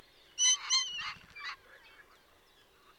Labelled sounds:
Common Pheasant (Phasianus colchicus)
- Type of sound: aberrant, song
- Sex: male
- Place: Hensies, Hainaut, Wallonie, Belgium
- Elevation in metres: 20
- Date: 2020-04-27 20:00
- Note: Seems to catch a cold. HP Filter 750Hz, -6dB. Telinga Pro 5+ H5 See nr : 552360